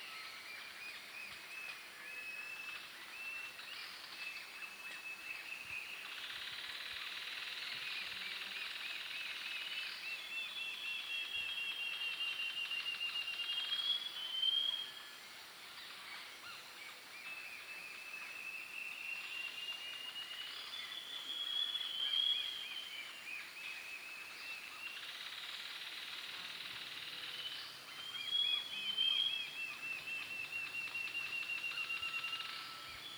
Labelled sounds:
Blue-necked Jacamar (Galbula cyanicollis)